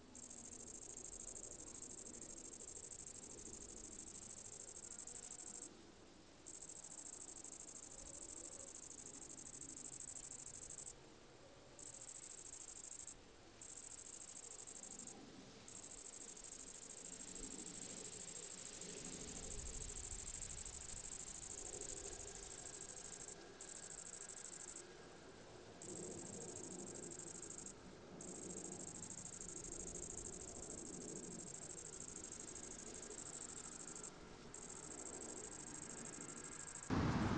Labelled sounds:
Great Green Bush-cricket (Tettigonia viridissima)
- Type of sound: calling song
- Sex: male
- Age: adult
- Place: Abcoude, NS-station, Netherlands
- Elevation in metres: 5
- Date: 1991-08-21 17:30